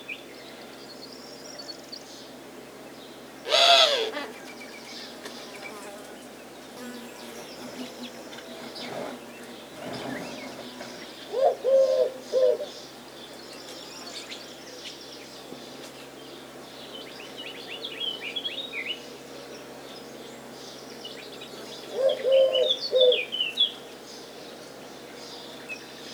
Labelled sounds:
Eurasian Collared Dove (Streptopelia decaocto)